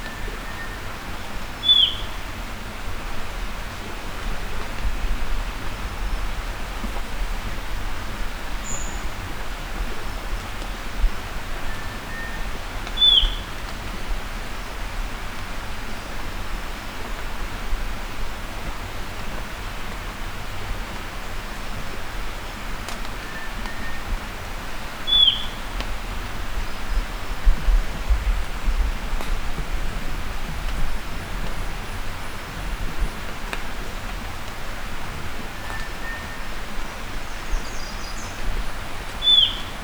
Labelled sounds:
Ochre-breasted Antpitta (Grallaricula flavirostris)
- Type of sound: song